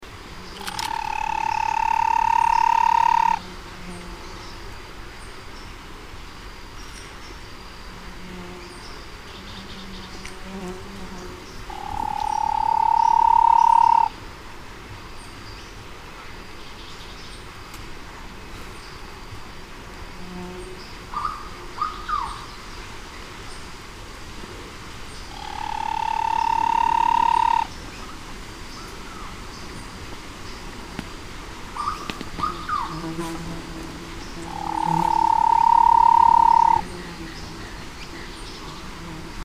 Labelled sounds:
White-breasted Tapaculo (Eleoscytalopus indigoticus)
- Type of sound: song
- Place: Parque Estadual Intervales. Barra Grande, Brazil
- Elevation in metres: 900
- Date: 2002-08-12 10:41
- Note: montane forest edge - after playback of calls by same bird recorded in XC80476